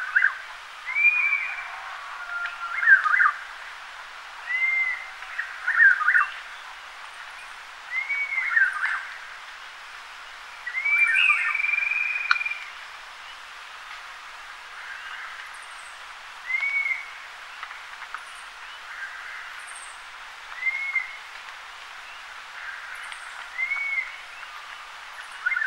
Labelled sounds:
Chuck-will's-widow (Antrostomus carolinensis)
- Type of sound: song